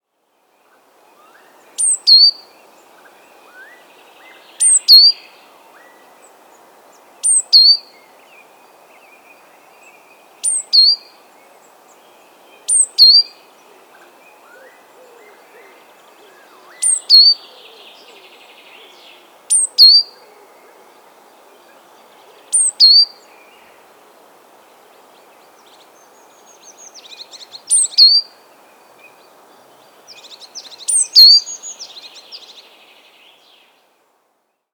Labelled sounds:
Great Tit (Parus major)
- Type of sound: call, imitation
- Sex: male
- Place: Östersundom, Helsinki, Uusimaa, Finland
- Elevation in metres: 0
- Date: 2021-04-14 10:20
- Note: Mimicking Coal Tit